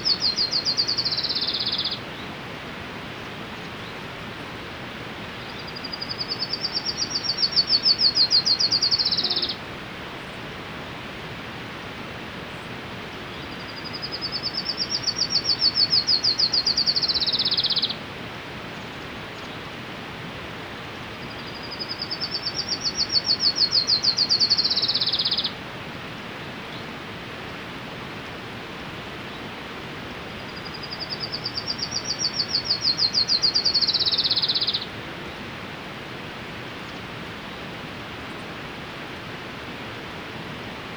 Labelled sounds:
Pale-legged Warbler (Myiothlypis signata)
- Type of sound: song